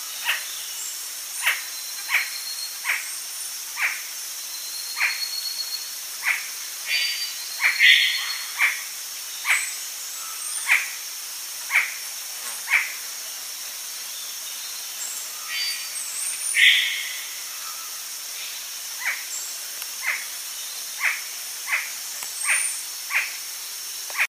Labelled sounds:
Resplendent Quetzal (Pharomachrus mocinno)
- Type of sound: alarm call